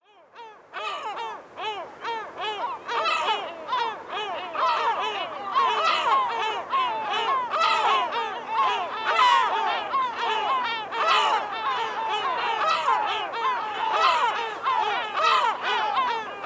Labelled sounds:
Yellow-legged Gull (Larus michahellis)
- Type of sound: call
- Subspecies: michahellis
- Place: Marseille, Bouches-du-Rhône, Provence-Alpes-Côte d'Azur, France
- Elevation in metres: 30
- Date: 2015-12-05 12:30
- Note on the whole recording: Territorial birds calling from the ground. High-pass filter (200Hz, -6dB)